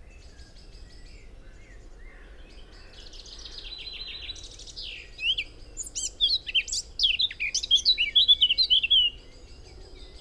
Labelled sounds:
Eurasian Blackcap (Sylvia atricapilla)
- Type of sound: song